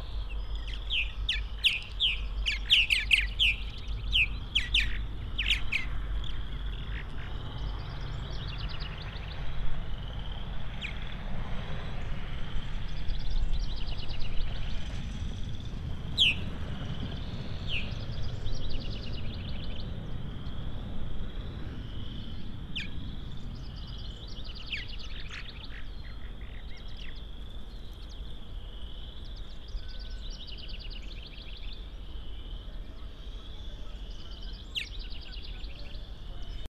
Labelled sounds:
Purple Martin (Progne subis)